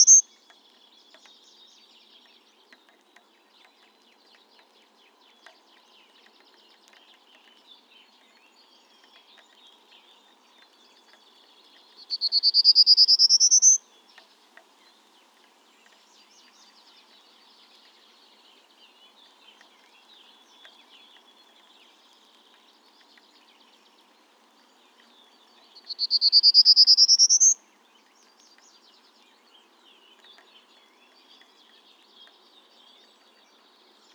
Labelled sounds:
Prairie Warbler (Setophaga discolor)
- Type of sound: song